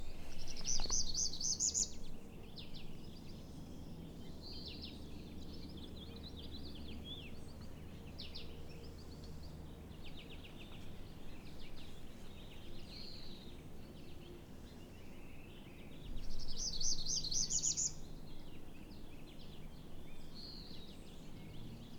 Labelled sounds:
Northern Parula (Setophaga americana)
- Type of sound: song
- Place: Arcata, Humboldt County, California, United States
- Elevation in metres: 10
- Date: 2015-06-18 10:43